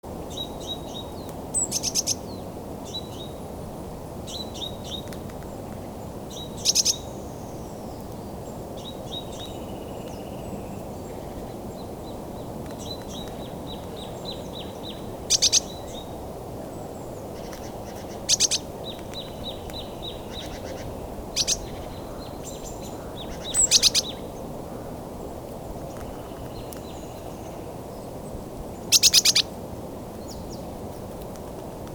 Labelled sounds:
Great Tit (Parus major)
- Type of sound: song
- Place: Cheboksary, gorod Cheboksary, Республика Чувашская - Чувашия, Russian Federation
- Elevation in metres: 190
- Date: 2015-03-07 09:30